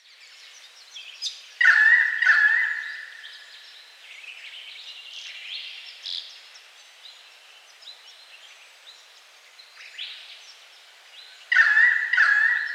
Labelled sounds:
Pied Currawong (Strepera graculina)
- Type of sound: song
- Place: Genowlan Rd, Glen Alice, New South Wales, Australia
- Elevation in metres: 320
- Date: 2014-11-04 08:30